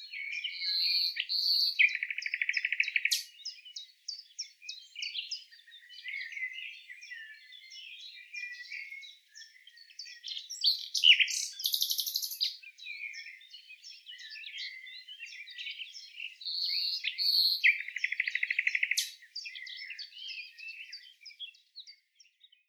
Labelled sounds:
Common Nightingale (Luscinia megarhynchos)
- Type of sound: song